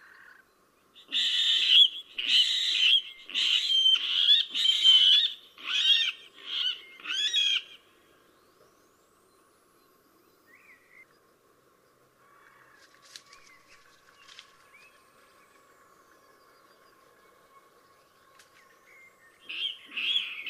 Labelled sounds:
Water Rail (Rallus aquaticus)
- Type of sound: call